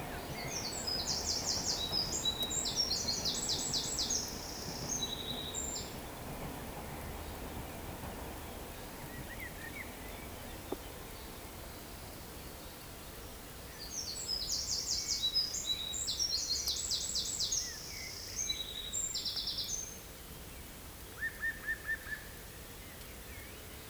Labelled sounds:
European Green Woodpecker (Picus viridis)